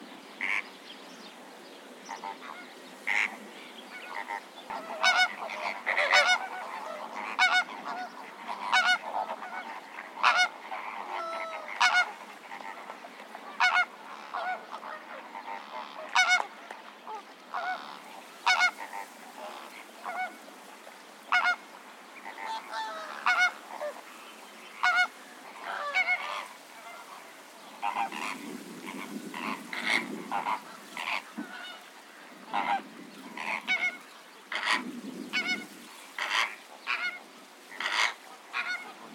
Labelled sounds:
Greater Flamingo (Phoenicopterus roseus)
- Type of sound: call
- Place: Arrondissement d'Arles (near Saintes-Maries-de-la-Mer), Bouches-du-Rhone, Provence-Alpes-Côte d'Azur, France
- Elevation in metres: 0
- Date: 2015-05-23 08:00